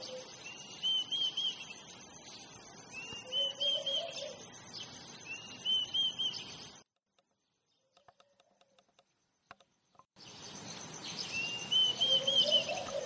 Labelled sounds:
Diederik Cuckoo (Chrysococcyx caprius)
- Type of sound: call
- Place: Abomey Calavi, Abomey-Calavi, Atlantique, Benin
- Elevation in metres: 20
- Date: 2019-07-20 07:00